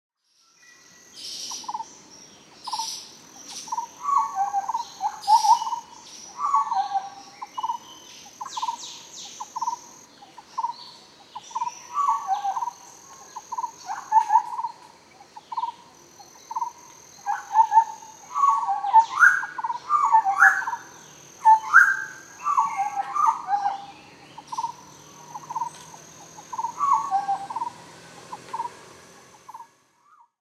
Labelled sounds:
Large Scimitar Babbler (Erythrogenys hypoleucos)
- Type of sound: song
- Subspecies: wrayi
- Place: Fraser's Hill, Pahang, Malaysia
- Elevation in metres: 1200
- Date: 2019-09-13 07:30